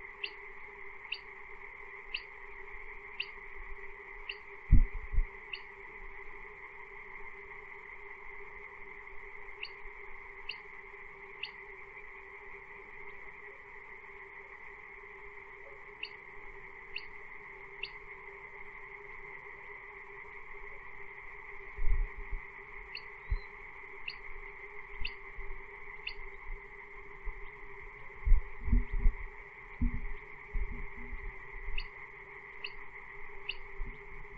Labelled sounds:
Spotted Crake (Porzana porzana)
- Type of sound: song